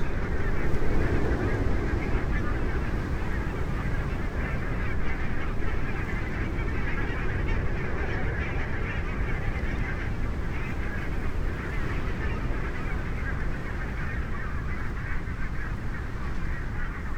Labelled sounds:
Barnacle Goose (Branta leucopsis)